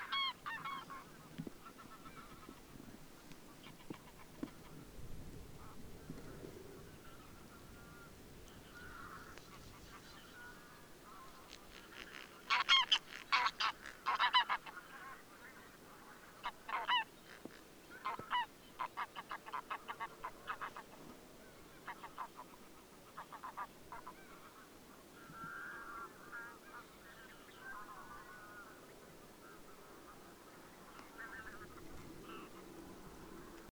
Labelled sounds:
Taiga Bean Goose (Anser fabalis)
- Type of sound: call